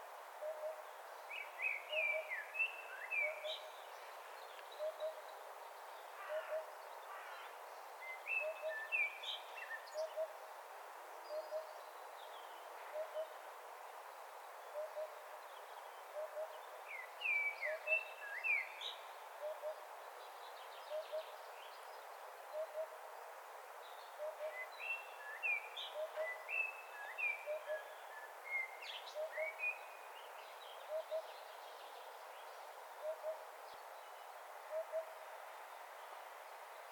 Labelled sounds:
Eurasian Hoopoe (Upupa epops)
- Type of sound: song
- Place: Domaine de Sers (near Pau), Pyrénées-Atlantiques, Nouvelle-Aquitaine, France
- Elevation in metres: 200
- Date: 2021-05-12 09:30